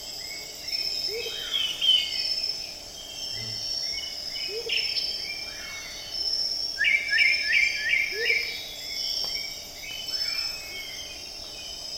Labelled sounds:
Lawrence's Thrush (Turdus lawrencii)